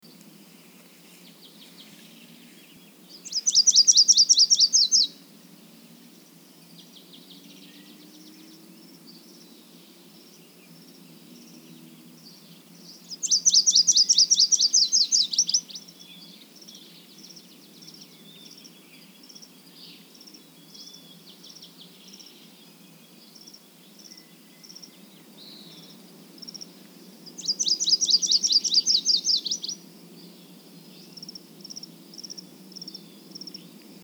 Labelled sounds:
Virginia's Warbler (Leiothlypis virginiae)
- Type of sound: song
- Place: Cheyenne Mountain State Park, El Paso County, Colorado, United States
- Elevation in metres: 2000
- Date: 2017-06-02 07:23